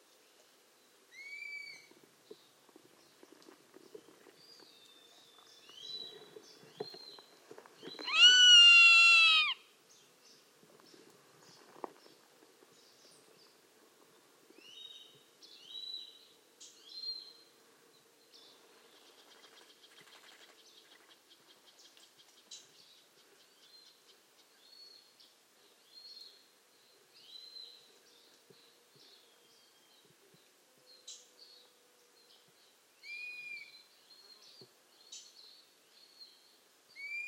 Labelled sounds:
Zone-tailed Hawk (Buteo albonotatus)
- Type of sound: call